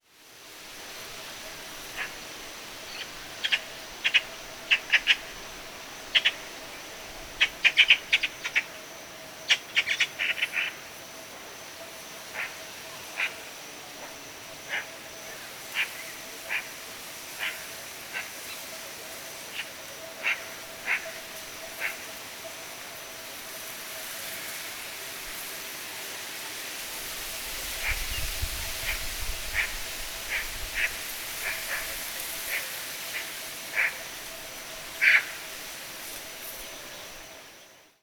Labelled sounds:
Eurasian Magpie (Pica pica)
- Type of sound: call
- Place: Marjal dels Moros (Sagunt), Valencia, Comunidad Valenciana, Spain
- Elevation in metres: 0
- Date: 2020-06-17 20:22